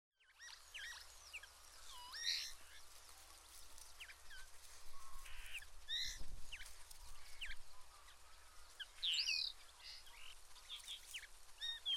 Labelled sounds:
Common Linnet (Linaria cannabina)
- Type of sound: song
- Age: adult
- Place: Partnership J.P. Baelde and B.C.M. Baelde-Hessels (near Werkendam), Werkendam, Noord-Brabant, Netherlands
- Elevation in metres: 0
- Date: 2020-05-30 06:30
- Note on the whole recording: on the camping